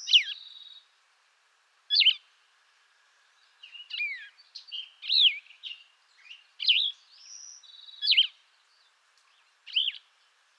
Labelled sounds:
Plumbeous Vireo (Vireo plumbeus)